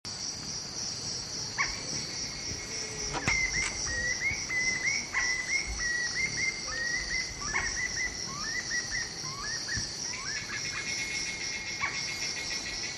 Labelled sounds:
Brown-banded Puffbird (Notharchus ordii)
- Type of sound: song
- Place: 2km from Nanay River, near Mishana, Peru
- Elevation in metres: 100
- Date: 2006-01-25